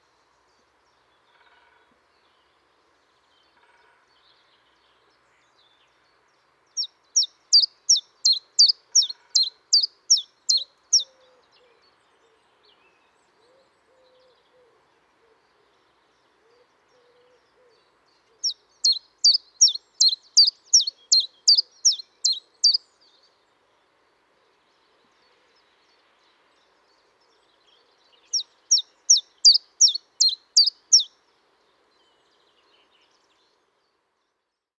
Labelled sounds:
Common Chiffchaff (Phylloscopus collybita)
- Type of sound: song